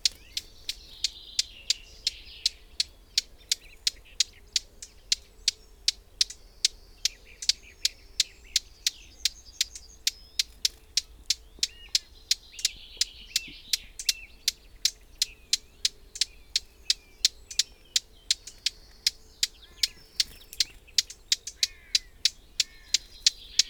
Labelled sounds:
Lesser Whitethroat (Curruca curruca)
- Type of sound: call